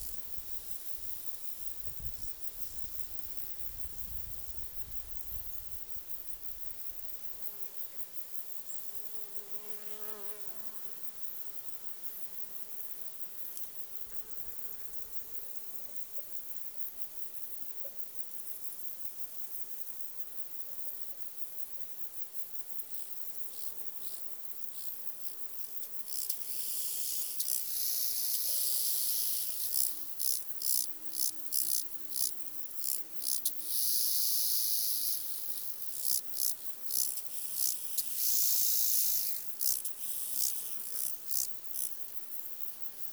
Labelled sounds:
Arcyptera fusca
- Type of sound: calling song